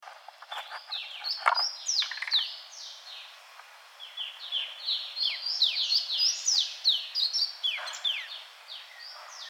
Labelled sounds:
Green-throated Sunbird (Chalcomitra rubescens)
- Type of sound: song
- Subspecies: rubescens
- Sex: male
- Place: Rondo Retreat (Lower garden), Kakamega Forest, Kenya
- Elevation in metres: 1600
- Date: 2016-11-15 06:10